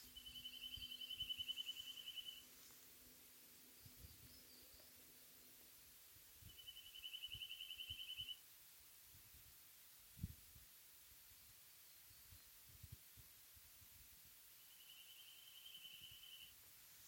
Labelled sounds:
Corsican Nuthatch (Sitta whiteheadi)
- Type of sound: song
- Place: Regional Natural Park of Corsica (near Corte), Haute-Corse, Corse, France
- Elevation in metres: 1600
- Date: 2019-05-07 15:00